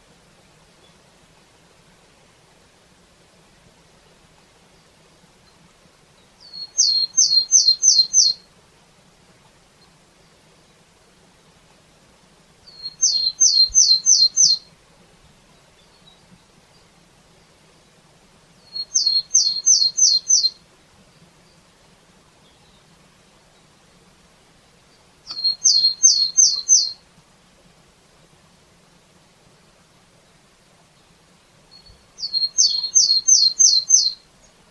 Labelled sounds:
Willow Tit (Poecile montanus)
- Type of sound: song